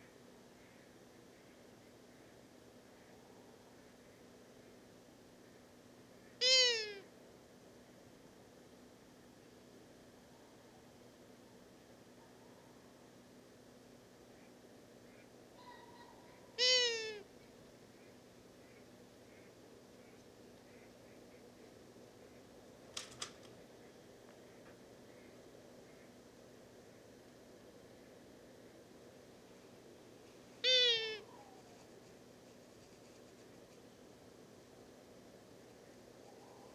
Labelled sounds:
Long-eared Owl (Asio otus)